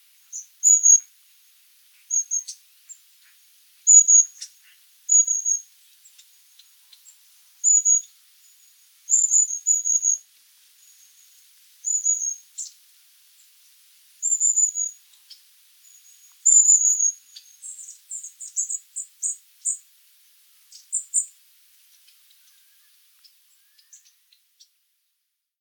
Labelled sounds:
Long-tailed Tit (Aegithalos caudatus)